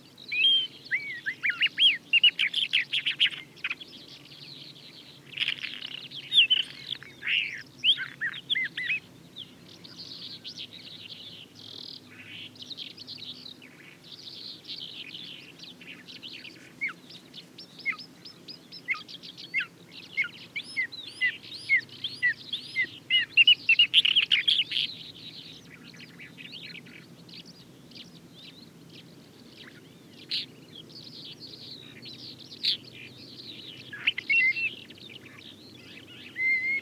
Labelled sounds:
Isabelline Wheatear (Oenanthe isabellina)
- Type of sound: song